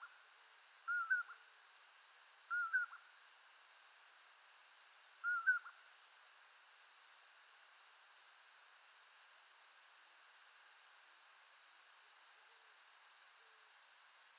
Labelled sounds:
Common Poorwill (Phalaenoptilus nuttallii)
- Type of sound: song